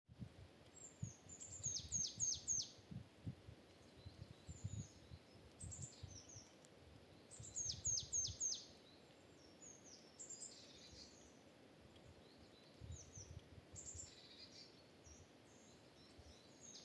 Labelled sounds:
Marsh Tit (Poecile palustris)
- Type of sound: song
- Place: San Giovanni in Fiore, Province of Cosenza, Calabria, Italy
- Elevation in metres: 1400
- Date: 2023-02-24 12:11